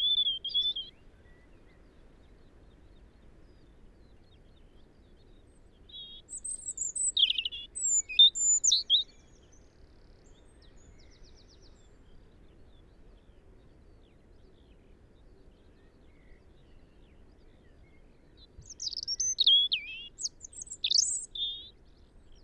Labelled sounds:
European Robin (Erithacus rubecula)
- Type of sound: song